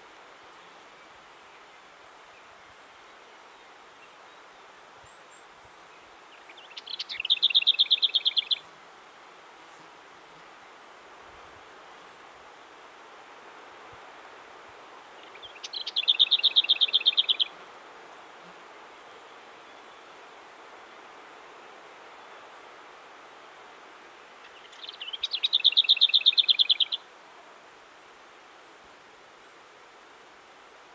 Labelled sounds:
Lesser Whitethroat (Curruca curruca)
- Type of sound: song